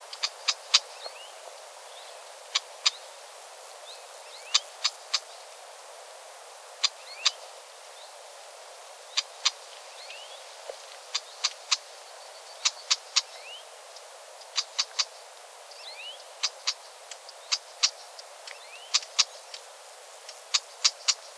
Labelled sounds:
Red-backed Shrike (Lanius collurio)
- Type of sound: alarm call
- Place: Augsburg, Schiessplatzheide a, Germany
- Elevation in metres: 500
- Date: 2011-07-28
- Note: At a heath in mixed forest near nest